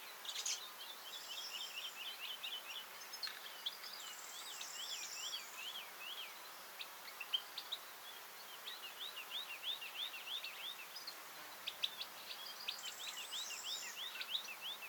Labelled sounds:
European Goldfinch (Carduelis carduelis)